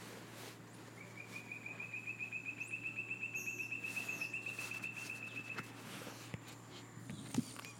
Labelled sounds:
Point-tailed Palmcreeper (Berlepschia rikeri)
- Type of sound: song
- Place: Finca San Jorge, Morelia/Caquetá, Colombia
- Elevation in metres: 240
- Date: 2019-07-12 15:00